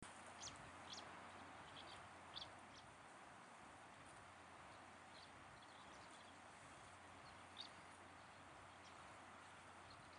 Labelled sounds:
Japanese Murrelet (Synthliboramphus wumizusume)
- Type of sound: call, flight call
- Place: Seogwipo, Jeju-do, South Korea
- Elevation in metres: 0
- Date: 2018-04-10 00:30
- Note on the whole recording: Heavily filtered; calling of swimming and flying individuals